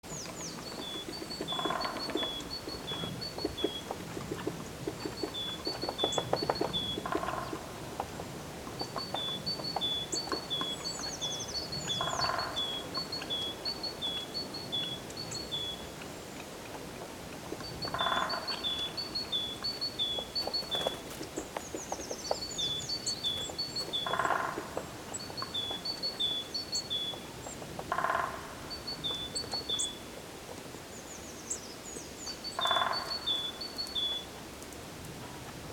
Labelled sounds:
Great Tit (Parus major)
- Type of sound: song
- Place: Zvenigovskiy rayon, Respublika Mariy El, Russian Federation
- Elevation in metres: 80
- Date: 2015-03-15 07:30